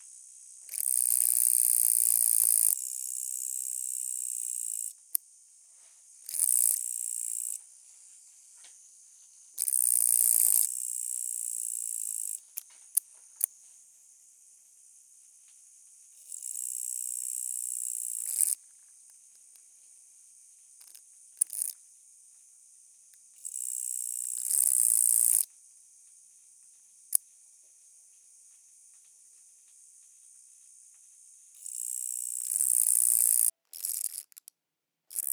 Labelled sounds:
Heath Bushcricket (Gampsocleis glabra)
- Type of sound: calling song
- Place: Arrondissement de Florac (near Vebron), Lozère, Occitanie, France
- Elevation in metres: 1100
- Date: 2023-07-23 11:00